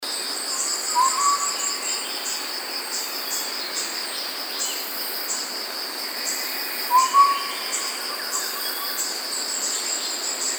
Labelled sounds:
Sunda Scimitar Babbler (Pomatorhinus bornensis)
- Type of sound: song
- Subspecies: bornensis
- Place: Bakalalan-Bario Rd, Sarawak, Indonesia
- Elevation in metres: 920
- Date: 2014-04-13 06:40